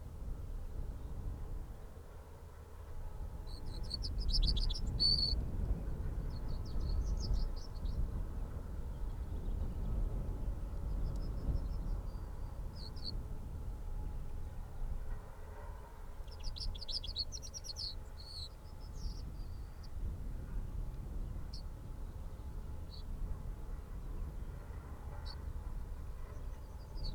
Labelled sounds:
Yellowhammer (Emberiza citrinella)
- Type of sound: song